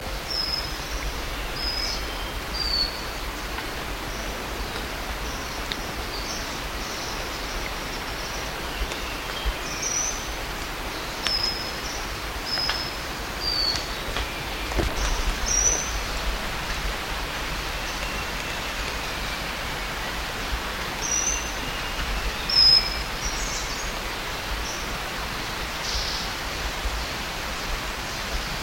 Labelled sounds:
Pygmy Cupwing (Pnoepyga pusilla)
- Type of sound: song
- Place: Timor Barat, Gunung Mutis, Indonesia
- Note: Previously published on AVoCet as AV5507. Certainty: 100%. ID determined by: not specifically indicated; recordist normally sees birds recorded and indicates if any question. GPS: GoogleEarth. there's one of the 4-note calls on this cut, also an abridged 2-note version which is much rarer, the 4-note call seems to be commonest, sometimes 3, sometimes 5 notes, but most often you seem to hear 4 notes Recorded April 23-24, 1999